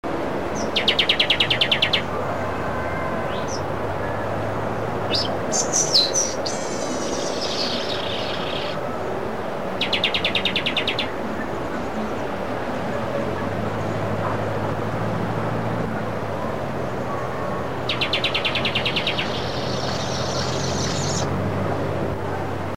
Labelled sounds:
San Andres Vireo (Vireo caribaeus)
- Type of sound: song
- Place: El Radar road, Isla San Andres, Colombia
- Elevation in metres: 5
- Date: 2004-01-24 00:00